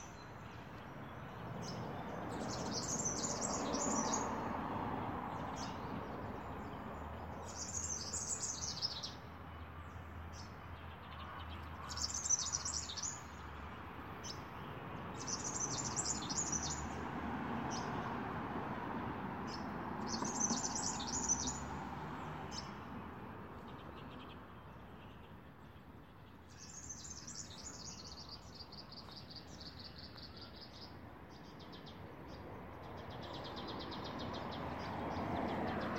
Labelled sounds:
Northern Double-collared Sunbird (Cinnyris reichenowi)
- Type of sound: song
- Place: Nairobi, Nairobi County, Kenya
- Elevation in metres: 1800
- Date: 2017-05-20 09:23
- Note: Bird crossed the road to and fro